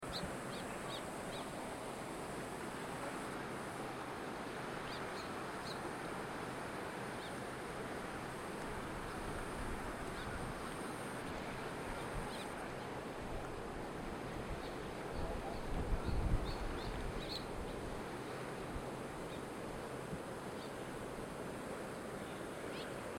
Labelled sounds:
White-breasted Woodswallow (Artamus leucorynchus)
- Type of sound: flight call
- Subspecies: leucopygialis
- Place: Fingal Head, New South Wales, Australia
- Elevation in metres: 0
- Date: 2016-12-26 14:30